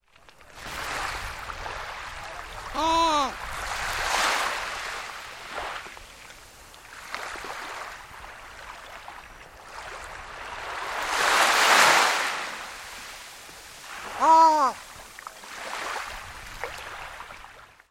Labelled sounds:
Galapagos Penguin (Spheniscus mendiculus)
- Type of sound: call
- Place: Playa Negra, Isabela, Galapagos, Ecuador
- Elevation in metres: 20
- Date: 2017-06-13 08:30